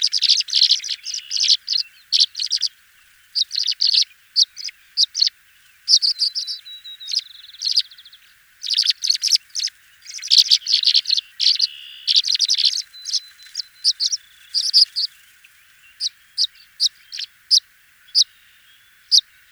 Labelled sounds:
Tree Swallow (Tachycineta bicolor)
- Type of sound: song